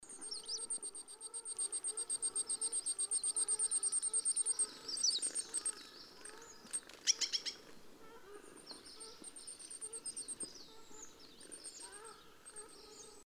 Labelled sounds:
Willow Tit (Poecile montanus)
- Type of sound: call
- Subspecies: baicalensis
- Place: Terkhiin Tsagaan Nuur, Mongolia
- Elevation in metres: 2100
- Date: 2013-06-05 06:02